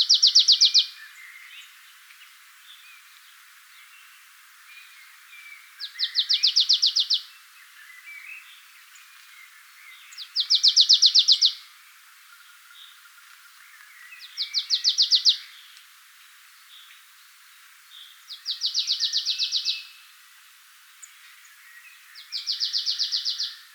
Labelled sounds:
Marsh Tit (Poecile palustris)
- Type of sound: song